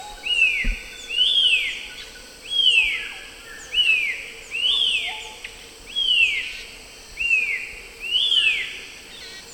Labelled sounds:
Blue Cuckooshrike (Cyanograucalus azureus)
- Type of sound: song
- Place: Bobiri Butterfly Reserve, Ghana
- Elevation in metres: 220
- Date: 2018-02-12 09:00